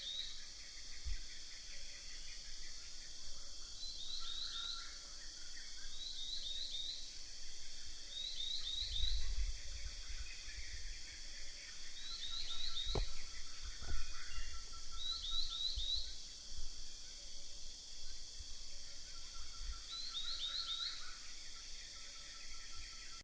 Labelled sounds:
Red-bellied Paradise Flycatcher (Terpsiphone rufiventer)
- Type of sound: call